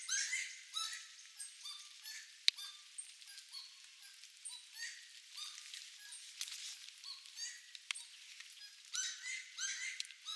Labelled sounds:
Slaty-breasted Wood Rail (Aramides saracura)